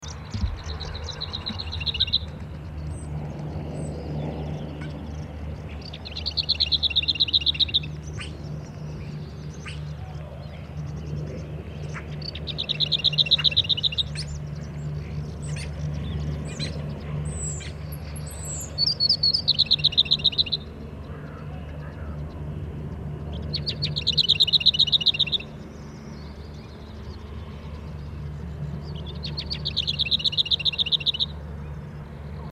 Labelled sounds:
Lesser Whitethroat (Curruca curruca)
- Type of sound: song
- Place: Voksa, Norway
- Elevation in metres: 5
- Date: 2012-05-24 08:04